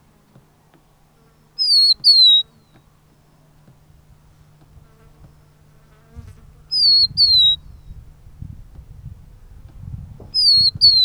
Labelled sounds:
Rufous-naped Lark (Mirafra africana)
- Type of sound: call